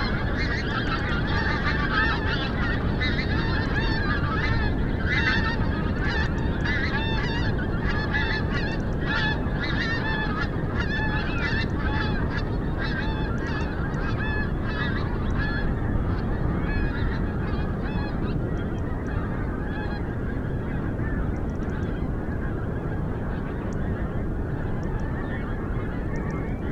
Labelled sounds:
Pink-footed Goose (Anser brachyrhynchus)